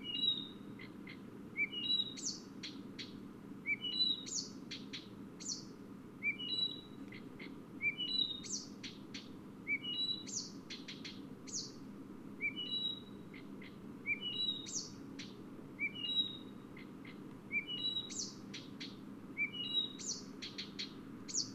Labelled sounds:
Blyth's Reed Warbler (Acrocephalus dumetorum)
- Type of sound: song